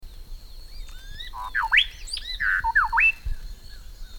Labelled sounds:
Whiskered Wren (Pheugopedius mystacalis)
- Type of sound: song
- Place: Ecuador El Limo, Loja, Ecuador
- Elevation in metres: 900
- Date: 2005-04-22 10:00